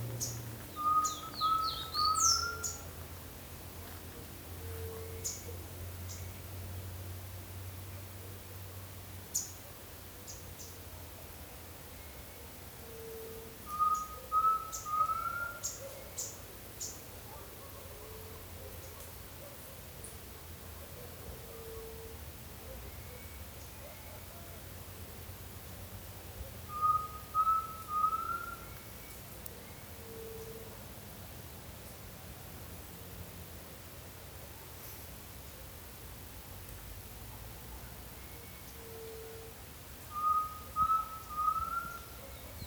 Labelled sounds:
Undulated Tinamou (Crypturellus undulatus)
- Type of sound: song
- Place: Pirenópolis, Goiás, Brazil
- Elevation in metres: 900
- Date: 2016-08-02 06:25